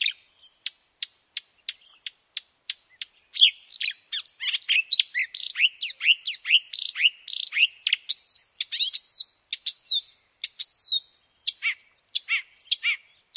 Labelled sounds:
Marsh Warbler (Acrocephalus palustris)